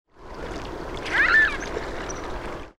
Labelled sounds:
Mute Swan (Cygnus olor)
- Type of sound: call
- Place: Réserve Naturelle Du Haut Geer (near Geer), Liège, Wallonie, Belgium
- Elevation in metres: 130
- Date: 2021-01-22 15:00